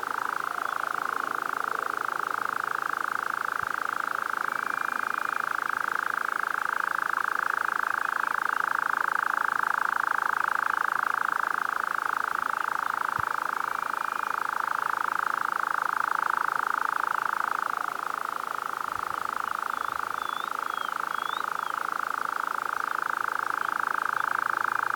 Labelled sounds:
Rufous-cheeked Nightjar (Caprimulgus rufigena)
- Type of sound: song